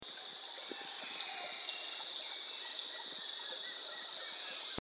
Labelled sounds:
Common Tody-Flycatcher (Todirostrum cinereum)
- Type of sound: call
- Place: Plataforma, San Martin, Peru
- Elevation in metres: 1600
- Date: 2013-09-22 05:46
- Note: Best I have, without faster trill. High-pass <300Hz, volume up